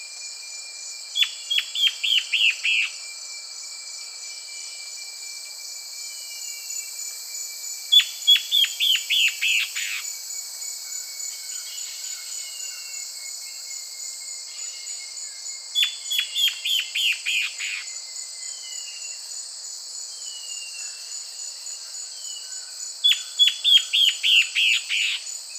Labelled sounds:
Peruvian Warbling Antbird (Hypocnemis peruviana)
- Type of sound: song
- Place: Reserva Natural Palmarí, Rio Javarí, AM, Brazil
- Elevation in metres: 80
- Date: 2018-08-04 08:00